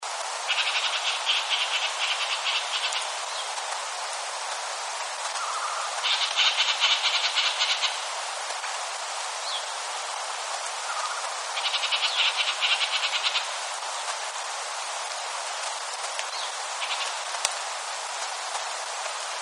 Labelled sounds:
Canada Jay (Perisoreus canadensis)
- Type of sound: call
- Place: Birch Creek, Alaska, United States
- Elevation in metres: 420
- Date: 2013-07-10 23:58